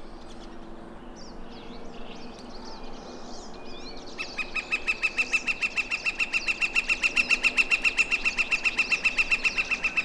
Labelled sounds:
Northern Flicker (Colaptes auratus)
- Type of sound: song